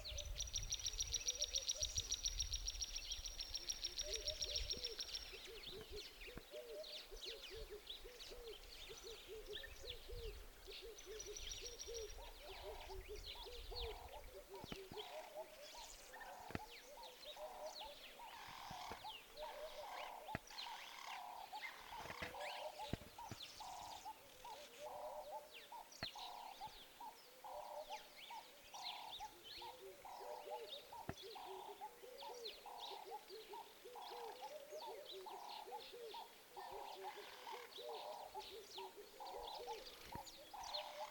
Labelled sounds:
Ring-necked Dove (Streptopelia capicola)
- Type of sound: call